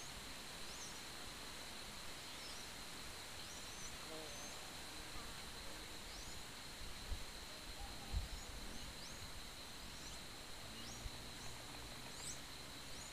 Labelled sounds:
Krattrikse (Laterallus viridis)
- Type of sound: song